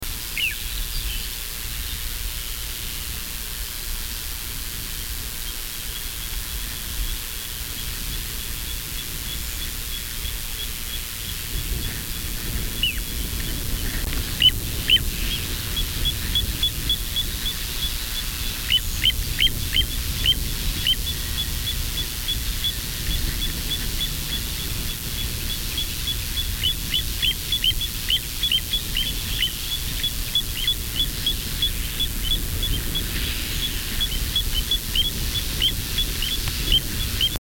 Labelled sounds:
Little Ringed Plover (Charadrius dubius)
- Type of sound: Call
- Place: Ledskär, Uppland, Sweden
- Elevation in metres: 0
- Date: 1991-07-06 09:30